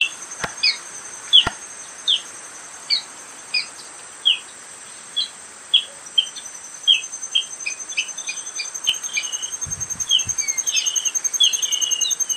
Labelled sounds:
Rufous-sided Crake (Laterallus melanophaius)
- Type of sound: call
- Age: adult
- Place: Parque Estadual do Esphinillo Barra do Quaraí, Brazil
- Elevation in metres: 70
- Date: 2021-11-02 16:48